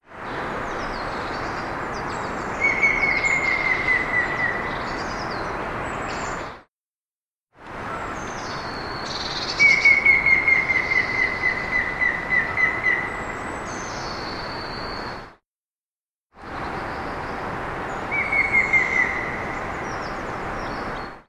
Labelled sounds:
Grey-headed Woodpecker (Picus canus)
- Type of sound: song
- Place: Gysingeområdet, Sweden
- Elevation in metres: 60
- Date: 2018-03-25 08:00
- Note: Which woodpecker? Interval between calls (≥5min) shortened